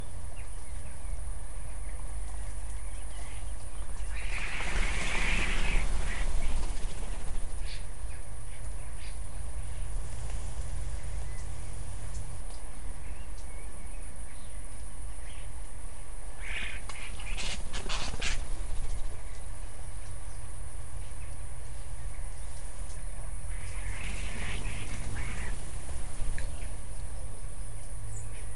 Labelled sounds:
Common Starling (Sturnus vulgaris)
- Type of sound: call
- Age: adult
- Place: Arrondissement d'Avranches (near Saint-Jean-le-Thomas), Manche, Normandy, France
- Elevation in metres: 0
- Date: 2023-06-23 22:32